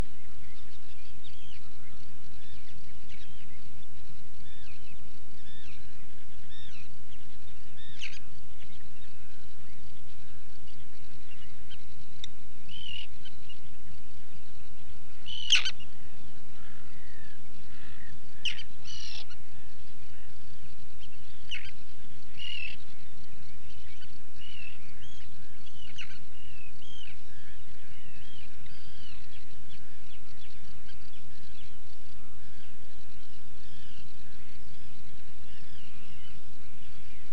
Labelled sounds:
Roseate Tern (Sterna dougallii)
- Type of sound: flight call
- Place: Carne, Wexford, County Wexford, Ireland
- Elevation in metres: 0
- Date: 2022-07-10 07:00